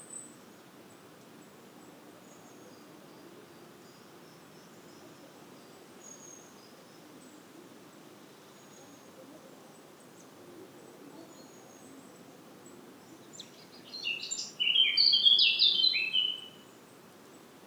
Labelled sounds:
Eurasian Blackcap (Sylvia atricapilla)
- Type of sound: song